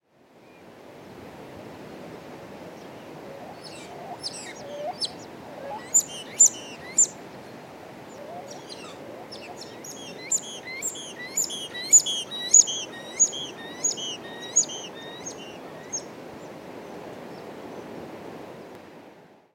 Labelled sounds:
Grey-faced Petrel (Pterodroma gouldi)
- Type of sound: flight call
- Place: Tawharanui Peninsula, Auckland, Auckland, New Zealand
- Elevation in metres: 20
- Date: 2019-05-29 19:52
- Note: This is an edited recording of a series of flight calls extracted from a longer 30 minute recording. The birds flew by calling every few minutes, but I cut out most of the more distant calls and focused on the few close, clear fly-bys. One bird did land and called from the ground, although that call was not recorded